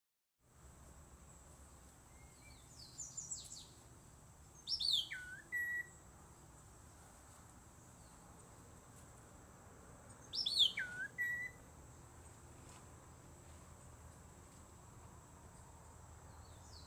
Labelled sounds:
White-breasted Wood Wren (Henicorhina leucosticta)
- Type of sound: song
- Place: Parque Natural Regional El Vínculo, Buga, Valle del Cauca, Colombia
- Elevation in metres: 1000
- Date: 2018-11-19 09:30
- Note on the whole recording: An individual singing in a primary dry forest, not seen. Recorded with Samsung A7, not modified